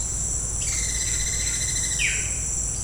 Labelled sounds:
Sepia-capped Flycatcher (Leptopogon amaurocephalus)
- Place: Laguna El Correo, Colombia
- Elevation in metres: 80
- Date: 2021-11-06 11:00
- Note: Unknown bird recorded at laguna El Correo, Puerto Nariño, Amazonas, Colombia